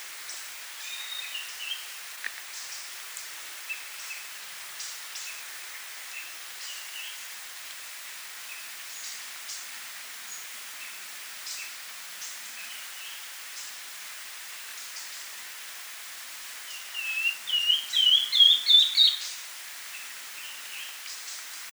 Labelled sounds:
Rufous Gnateater (Conopophaga lineata)
- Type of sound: song